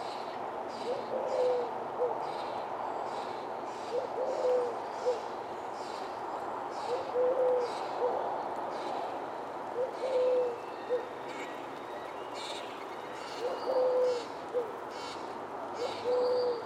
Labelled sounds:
Eurasian Collared Dove (Streptopelia decaocto)